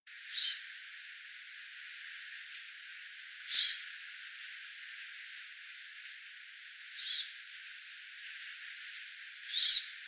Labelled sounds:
Brambling (Fringilla montifringilla)
- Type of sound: call
- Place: Baarn, Baarn, Utrecht, Netherlands
- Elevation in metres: 20
- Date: 2014-11-13 14:56